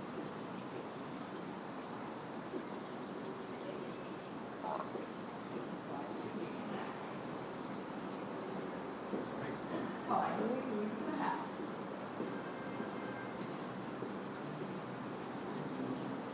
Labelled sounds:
Common Swift (Apus apus)
- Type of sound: call